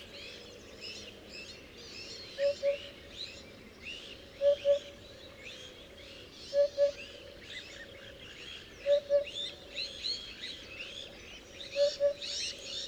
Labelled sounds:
Eurasian Hoopoe (Upupa epops)
- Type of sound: song